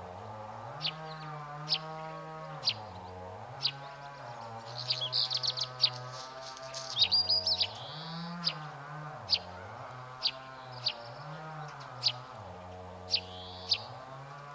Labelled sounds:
Black Redstart (Phoenicurus ochruros)
- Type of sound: song